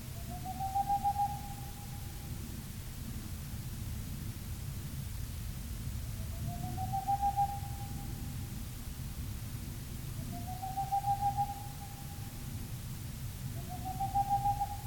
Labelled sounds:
Boreal Owl (Aegolius funereus)
- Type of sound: song